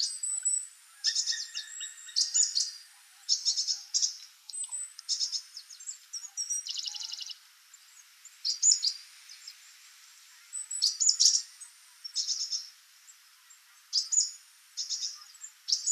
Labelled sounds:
Willow Tit (Poecile montanus)